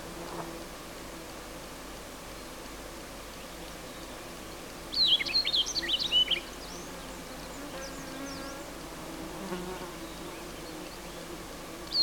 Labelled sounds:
Rustic Bunting (Emberiza rustica)
- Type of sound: song